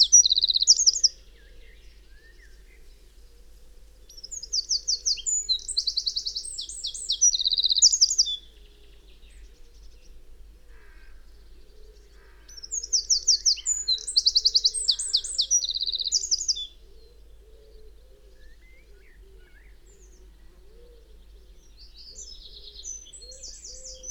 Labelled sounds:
Eurasian Wren (Troglodytes troglodytes)
- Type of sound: song